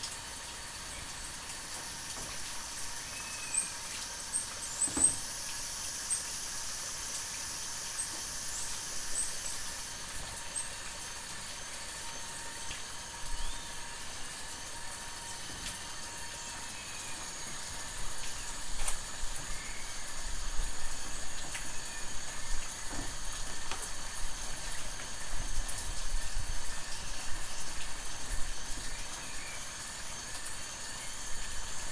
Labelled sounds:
Visayan Rhabdornis (Rhabdornis rabori)
- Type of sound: masl approx call